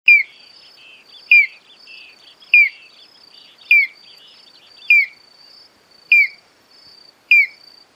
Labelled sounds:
Collared Crescentchest (Melanopareia torquata)
- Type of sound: song
- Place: Brasília, Altiplano leste, Distrito Federal, Brazil
- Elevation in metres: 1000
- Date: 2017-10-08 07:18